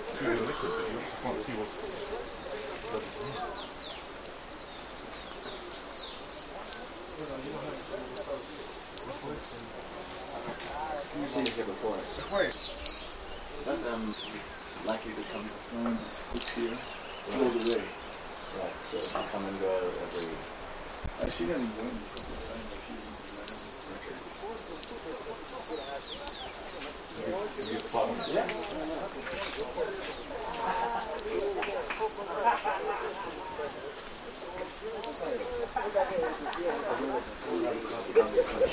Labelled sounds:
White-bellied Hummingbird (Elliotomyia chionogaster)
- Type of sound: song